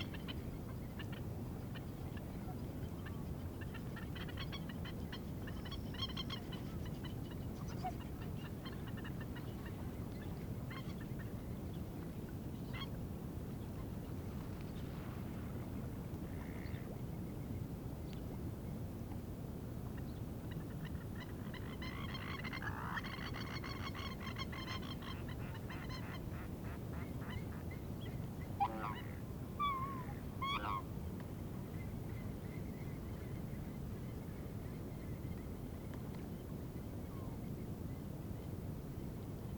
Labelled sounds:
Masked Lapwing (Vanellus miles)